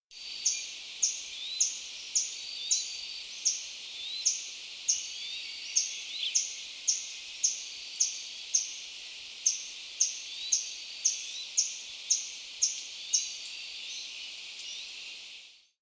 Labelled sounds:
Yellow-browed Tody-Flycatcher (Todirostrum chrysocrotaphum)
- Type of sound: song
- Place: Villa Rica Coffee plantations, Pasco, Peru
- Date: 2008-08-02 07:30
- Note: ID certainty 100%. (Archiv. tape 535 side A track 147 seq. A)